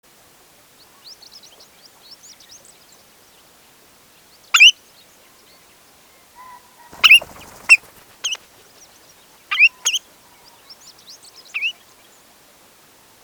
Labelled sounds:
Spotted Redshank (Tringa erythropus)
- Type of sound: call
- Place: Khasanskiy rayon, Primorskiy kray, Russian Federation
- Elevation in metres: 130
- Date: 2015-05-08 04:00